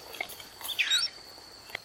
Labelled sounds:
Striated Heron (Butorides striata)
- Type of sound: alarm call, flight call
- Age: adult
- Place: Parque Estadual Altamiro de Moura Pacheco, Goianápolis, Goiás, Brazil
- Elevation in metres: 800
- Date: 2022-11-20 6:58
- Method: in the hand